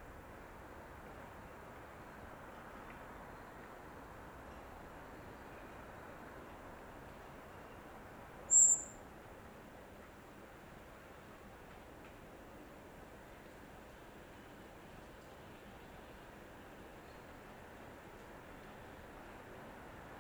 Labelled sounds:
Grey-backed Thrush (Turdus hortulorum)
- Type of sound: call